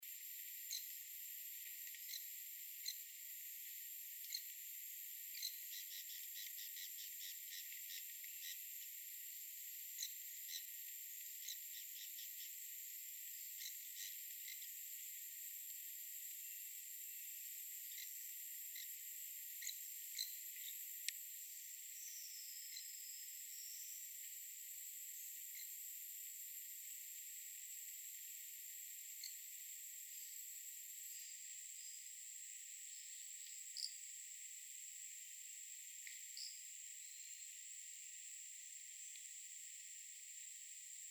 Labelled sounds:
Black-capped Pygmy Tyrant (Myiornis atricapillus)
- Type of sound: call, song
- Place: 17km NW Pedro Vicente Maldonado, Pichincha, Ecuador
- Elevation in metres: 370
- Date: 1997-07-16 10:00
- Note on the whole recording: Courtship display calls between pair. Sitting on Cecropia petioles at about 4m up. One would hover, like hummingbird, in front of the other while giving the grunting calls. Eventually, one flew farther away (male?), giving the 'song', to be joined by the other and do display again